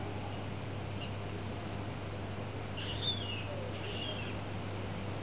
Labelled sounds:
Water Rail (Rallus aquaticus)
- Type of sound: call
- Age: adult
- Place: Stratford-on-Avon District (near Earlswood), Warwickshire, England, United Kingdom
- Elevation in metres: 140
- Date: 2023-05-14 22:48
- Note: No modifications made to these recordings of the piglet like squeals made by a Water Rail at 22:48pm from a suburban garden situated between two canal feeder reservoirs. I think these calls were made by a bird on the ground rather than one in flight